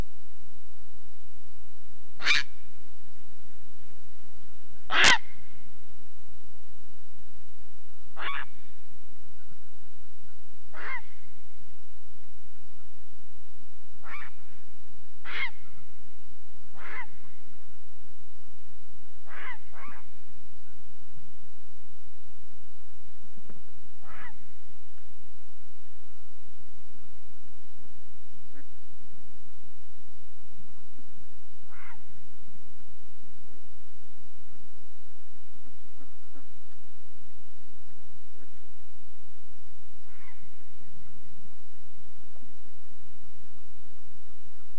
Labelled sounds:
Grey Heron (Ardea cinerea)
- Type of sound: nocturnal flight call
- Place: Carne, Wexford, County Wexford, Ireland
- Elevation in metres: 0
- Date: 2022-08-08 02:00